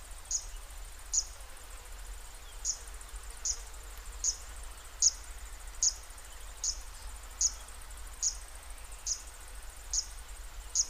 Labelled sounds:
Zitting Cisticola (Cisticola juncidis)
- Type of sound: flight call